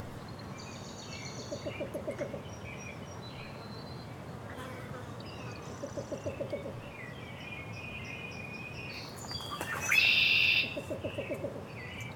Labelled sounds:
Least Bittern (Ixobrychus exilis)
- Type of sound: song
- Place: Great Meadows National Wildlife Refuge, Concord, Middlesex Co., Massachusetts, United States
- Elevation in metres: 100
- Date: 2010-07-06